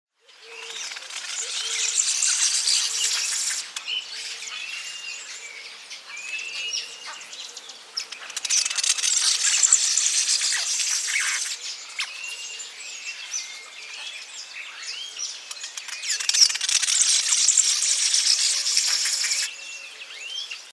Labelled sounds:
Village Weaver (Ploceus cucullatus)
- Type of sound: song
- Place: Robert's Camp, Lake Baringo, Kenya
- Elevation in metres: 1000
- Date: 2012-03-05 9:00